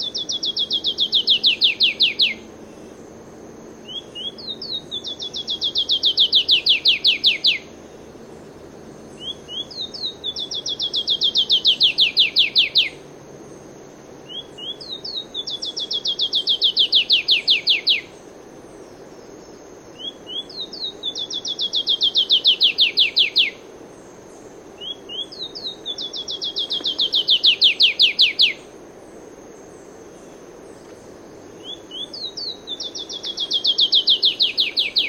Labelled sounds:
Buff-rumped Warbler (Myiothlypis fulvicauda)